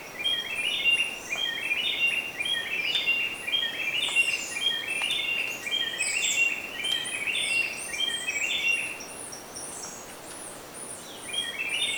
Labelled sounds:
Grey-breasted Wood Wren (Henicorhina leucophrys)
- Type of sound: call